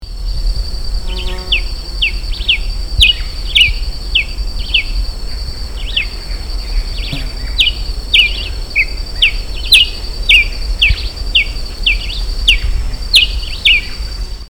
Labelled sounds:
Ruby-crowned Tanager (Tachyphonus coronatus)
- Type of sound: song
- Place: Fazenda Montanhas do Japí, Serra do Japí, Jundiai, São Paulo State, Brazil
- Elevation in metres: 850
- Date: 2005-12-10